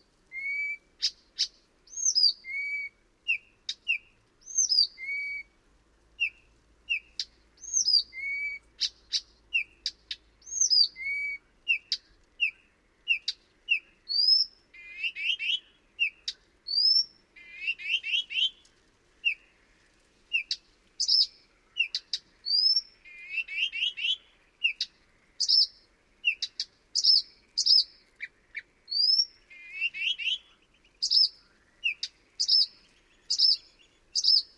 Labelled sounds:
Blyth's Reed Warbler (Acrocephalus dumetorum)
- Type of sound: song